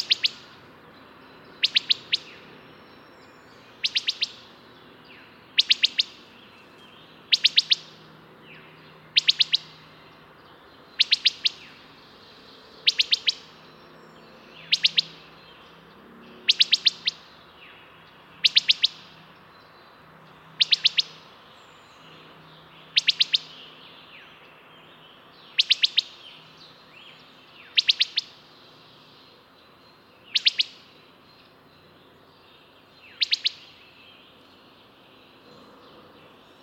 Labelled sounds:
Wood Thrush (Hylocichla mustelina)
- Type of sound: call